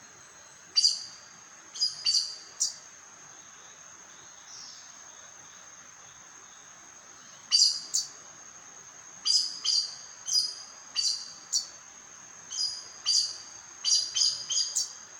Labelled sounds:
Collared Aracari (Pteroglossus torquatus)
- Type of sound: song